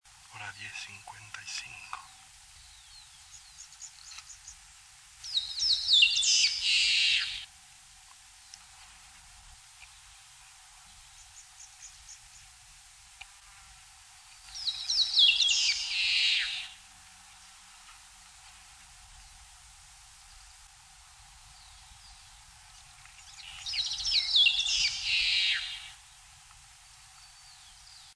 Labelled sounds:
Long-tailed Meadowlark (Leistes loyca)
- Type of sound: song
- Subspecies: obscurus
- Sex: male
- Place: Pampa de Achala (Puesto Cufré), San Alberto, Córdoba, Argentina
- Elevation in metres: 2100
- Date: 1983-12-17 11:00
- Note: Songs of a male loyca perched in a rock among large boulders